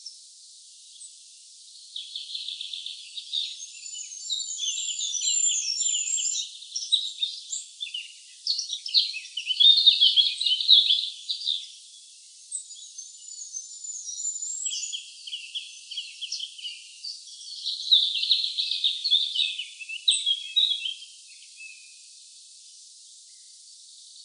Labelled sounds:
Goldcrest (Regulus regulus)
- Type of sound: song